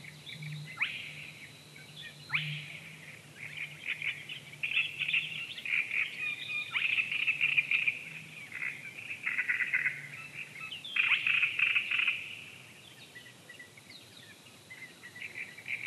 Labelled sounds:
Great Reed Warbler (Acrocephalus arundinaceus)
- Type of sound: song